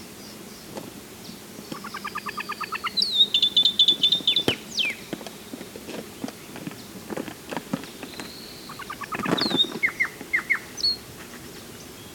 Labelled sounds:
Patagonian Mockingbird (Mimus patagonicus)
- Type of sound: song